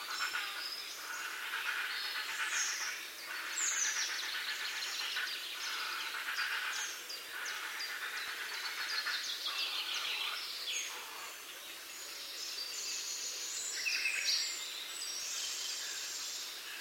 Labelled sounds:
Grey Heron (Ardea cinerea)
- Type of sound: call